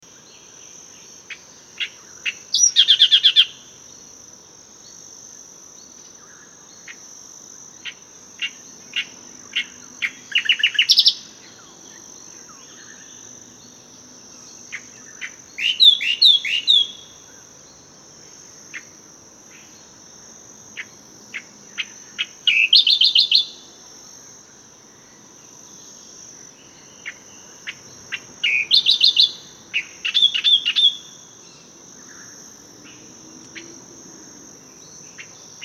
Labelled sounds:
Australian Reed Warbler (Acrocephalus australis)
- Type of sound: song
- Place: Deniliquin, NSW, Australia
- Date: 2011-12-19